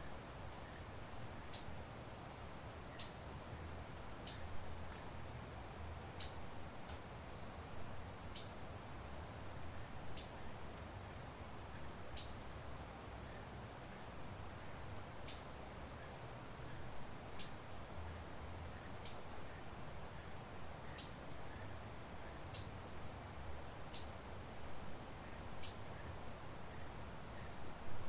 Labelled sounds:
Northern Waterthrush (Parkesia noveboracensis)
- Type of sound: call